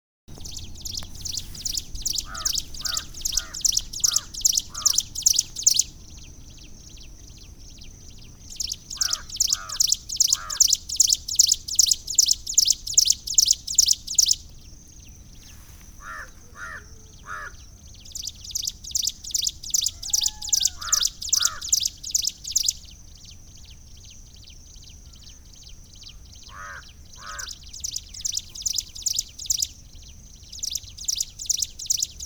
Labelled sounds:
Jungle Prinia (Prinia sylvatica)
- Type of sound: begging call, song
- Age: adult
- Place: Talegaon, Pune, India
- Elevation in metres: 670
- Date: 2021-07-14 08:30
- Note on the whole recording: Jungle Prinias calling from powerlines. On a hillock in dry countryside